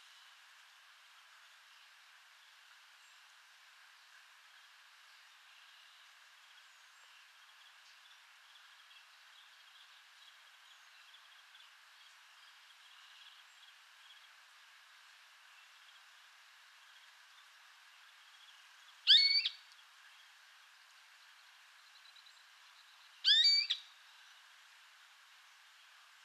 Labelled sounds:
Eared Quetzal (Euptilotis neoxenus)
- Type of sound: call